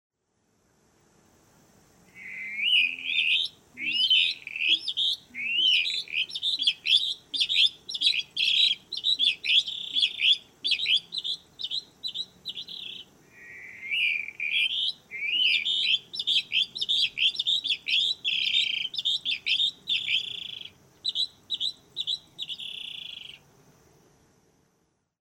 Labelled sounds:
Plumbeous Rail (Pardirallus sanguinolentus)
- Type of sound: duet, song
- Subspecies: sanguinolentus
- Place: Estancia El Potrero, Gualeguaychu, Entre Rios, Argentina
- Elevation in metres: 1